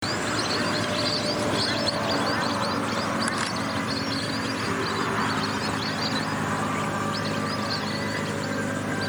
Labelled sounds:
Lesser Whistling Duck (Dendrocygna javanica)
- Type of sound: call
- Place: Amarapura (near Mandalay), Mandalay, Mandalay Region, Myanmar
- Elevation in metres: 70
- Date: 2018-03-18 08:00